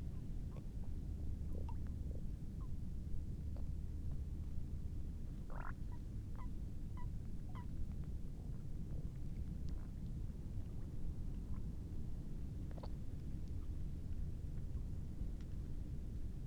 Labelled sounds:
Common Frog (Rana temporaria)
- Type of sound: advertisement call